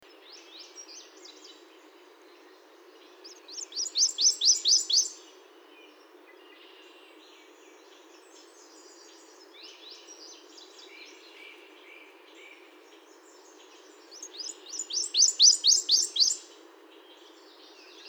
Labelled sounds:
Prothonotary Warbler (Protonotaria citrea)
- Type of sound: song
- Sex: male
- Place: Elsen's Hill, DuPage County, Illinois, United States
- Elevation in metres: 240
- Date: 2019-05-16 07:22